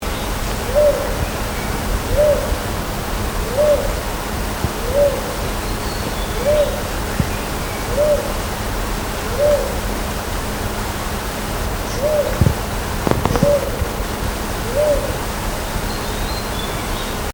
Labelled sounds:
Barred Cuckoo-Dove (Macropygia unchall)
- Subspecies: unchall
- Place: Gunung Gede National Park, Java, Indonesia
- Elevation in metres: 1800
- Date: 1981-03-26 10:00